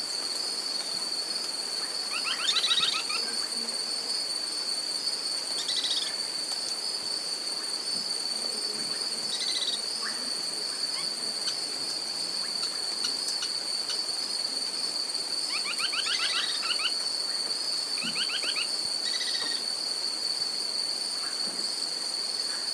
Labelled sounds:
Dark-breasted Spinetail (Synallaxis albigularis)
- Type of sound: call